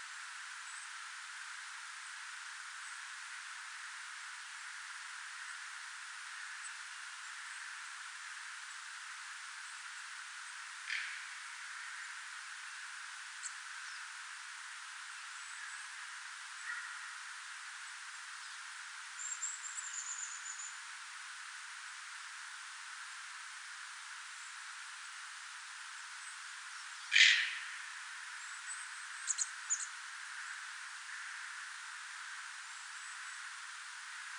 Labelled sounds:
European Crested Tit (Lophophanes cristatus)
- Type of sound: song